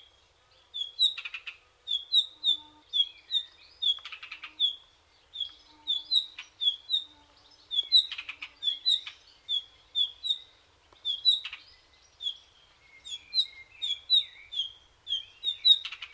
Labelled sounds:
Blue Rock Thrush (Monticola solitarius)
- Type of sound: alarm call